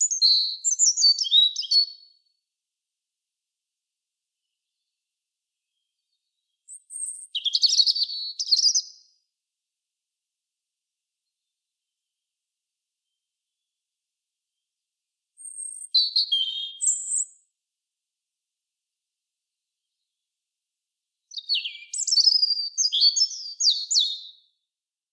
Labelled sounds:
European Robin (Erithacus rubecula)
- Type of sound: song